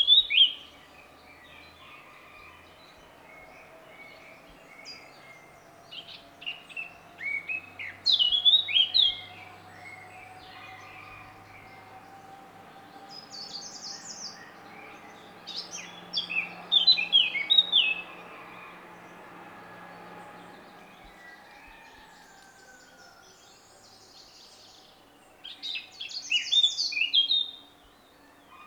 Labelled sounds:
Eurasian Blackcap (Sylvia atricapilla)
- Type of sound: song